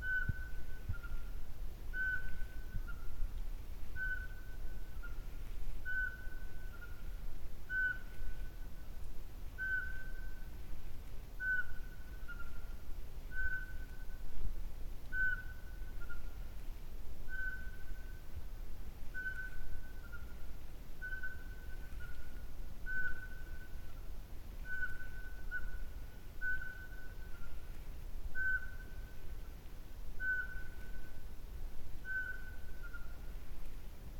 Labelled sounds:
Eurasian Pygmy Owl (Glaucidium passerinum)
- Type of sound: song